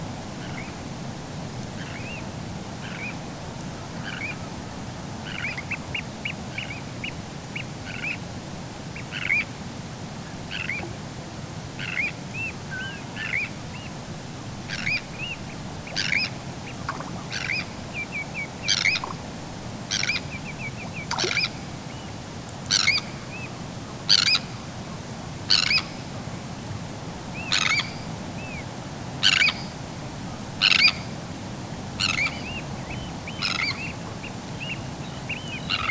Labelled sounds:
Sandwich Tern (Thalasseus sandvicensis)
- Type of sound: nocturnal flight call
- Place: Ireland (near Ballyvoge), Cork, County Cork, Ireland
- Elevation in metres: 50
- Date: 2021-08-13 03:00